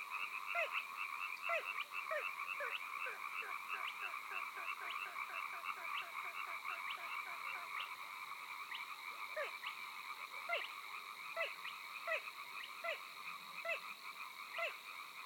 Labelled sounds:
Little Crake (Zapornia parva)
- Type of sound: song